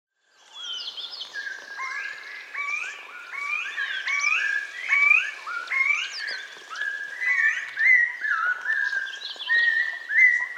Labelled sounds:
Spotted Laughingthrush (Ianthocincla ocellata)
- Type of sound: call, song
- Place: Upper Mandala road, Arrunachal Pradesh, India
- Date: 2018-04-05 07:00